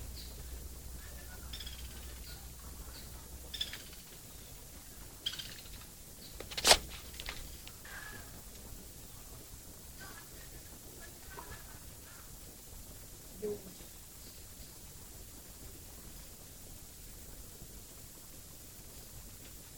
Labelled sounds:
White-naped Woodpecker (Chrysocolaptes festivus)
- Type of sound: song